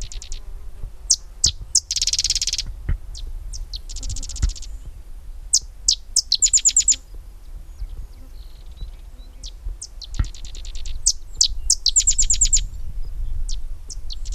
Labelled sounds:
Sedge Wren (Cistothorus stellaris)
- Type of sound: song